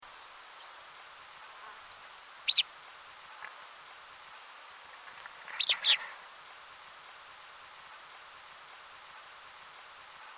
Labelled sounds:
Pied Wheatear (Oenanthe pleschanka)
- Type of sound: flight call
- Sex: male
- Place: Gobi Gurvansaikhan National Park, Khankhongor, Umnugovi, Mongolia
- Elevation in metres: 2300
- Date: 2017-05-26 16:06
- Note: Location approx